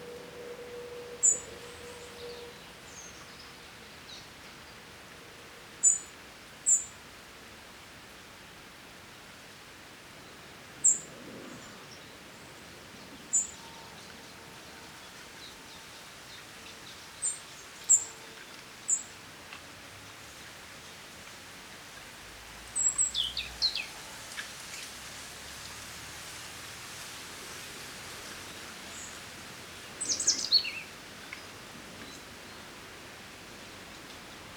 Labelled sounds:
European Robin (Erithacus rubecula)
- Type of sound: call, song
- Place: Santiago (near Tavira), Tavira, Faro, Portugal
- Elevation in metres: 10
- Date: 2019-09-27 10:47